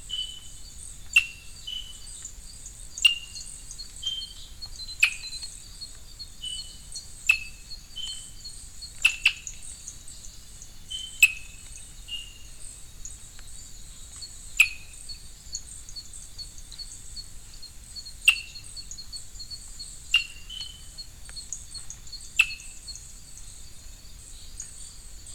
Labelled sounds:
Slaty Bristlefront (Merulaxis ater)
- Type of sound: call